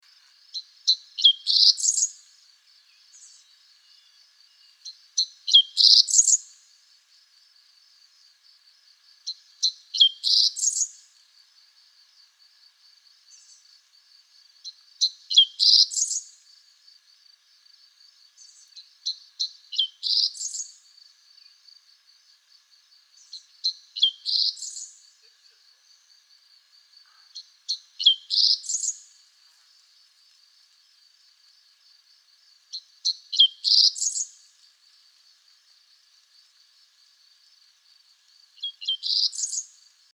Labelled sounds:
Dickcissel (Spiza americana)
- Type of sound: song
- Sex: male
- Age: adult
- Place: Chase State Fishing Lake, Chase County, Kansas, United States
- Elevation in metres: 380
- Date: 2023-05-23 19:37